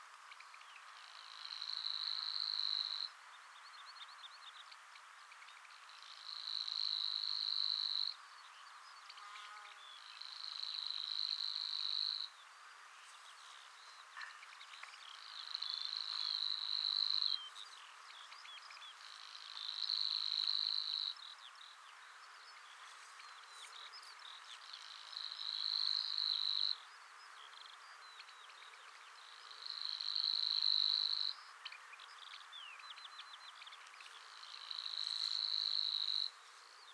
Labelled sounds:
Savi's Warbler (Locustella luscinioides)
- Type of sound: song